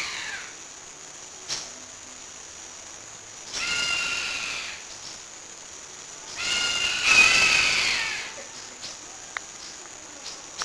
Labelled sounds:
Black Caracara (Daptrius ater)